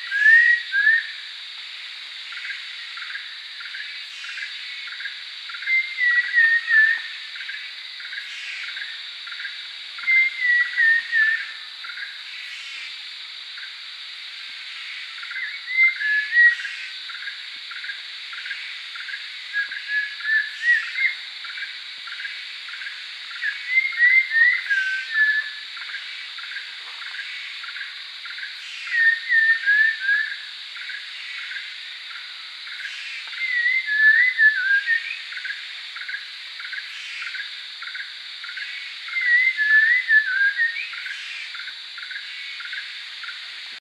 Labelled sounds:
Rufous-tailed Shama (Copsychus pyrropygus)
- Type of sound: song